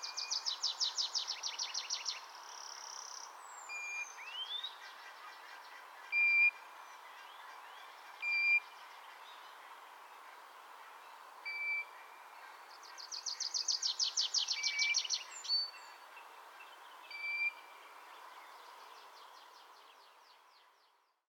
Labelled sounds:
Tree Pipit (Anthus trivialis)
- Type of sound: song